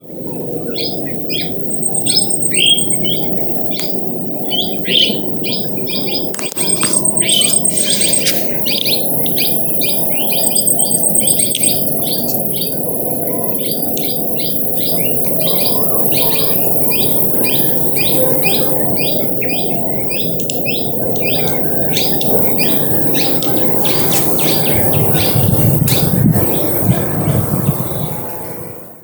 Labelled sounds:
Plum-headed Parakeet (Psittacula cyanocephala)
- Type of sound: song
- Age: adult
- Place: Barajaguli, Nadia, West Bengal, India
- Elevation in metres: 30
- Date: 2019-09-19 02:30